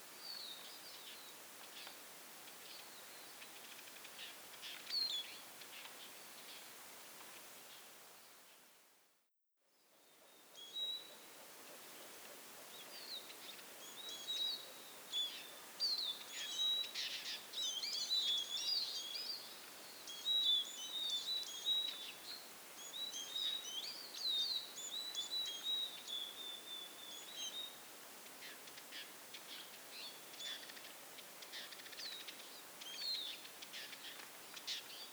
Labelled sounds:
Eurasian Siskin (Spinus spinus)